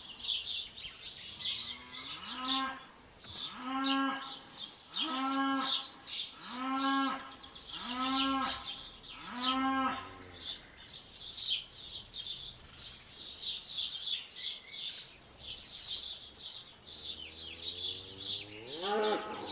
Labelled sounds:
House Sparrow (Passer domesticus)